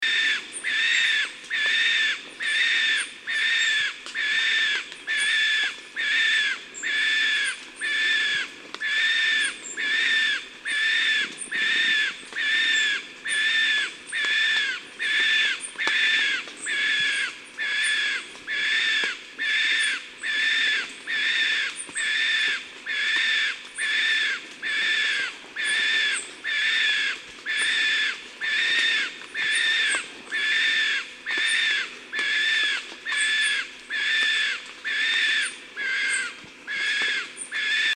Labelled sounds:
Australian Masked Owl (Tyto novaehollandiae)
- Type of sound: begging call
- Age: nestling
- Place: Killarney, Southern Downs Regional, Queensland, Australia
- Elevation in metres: 900
- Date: 2020-07-12 21:30
- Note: Nestling / fledgling visible in large hollow upright limb of eucalypt 25 metres off ground, in nature refuge rainforest. Parent birds seen flying off to hunt and seemed larger than Eastern Barn Owl, but not 100% sure of ID Masked vs Barn owl